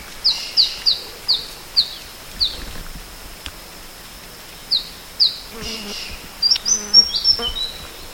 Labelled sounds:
Arafura Fantail (Rhipidura dryas)
- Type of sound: call, song
- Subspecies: semicollaris
- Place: Pantar Island, near Bagang, Indonesia
- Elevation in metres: 80
- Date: 2014-10-09 10:00